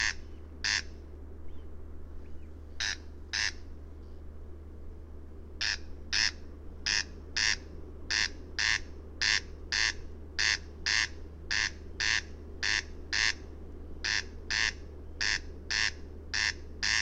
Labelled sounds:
Corn Crake (Crex crex)
- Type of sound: song
- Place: Tory Island, County Donegal, County Donegal, Ireland
- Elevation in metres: 10
- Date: 2021-06-05 13:00